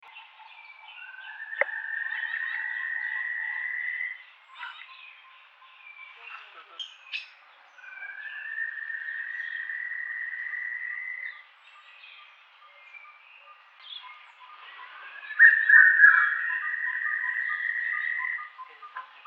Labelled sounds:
Scaly-throated Honeyguide (Indicator variegatus)
- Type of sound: song
- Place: Dlinza Forest Nature Reserve, Kwazulu-Natal, South Africa
- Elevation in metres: 550
- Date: 2018-12-29 8:07